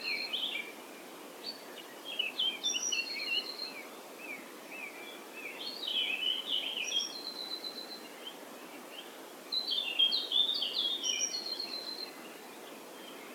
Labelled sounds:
Eurasian Blue Tit (Cyanistes caeruleus)